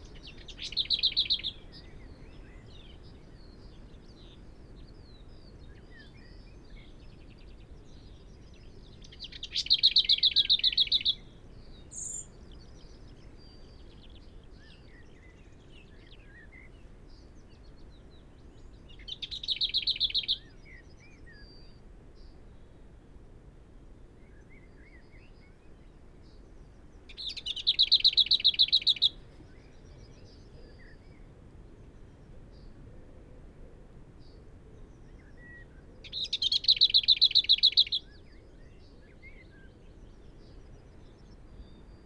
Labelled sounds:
Lesser Whitethroat (Curruca curruca)
- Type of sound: song